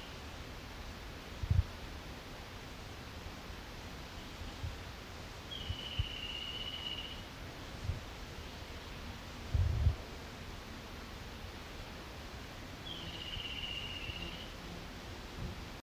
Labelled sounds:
Trilling Gnatwren (Ramphocaenus melanurus)
- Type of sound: song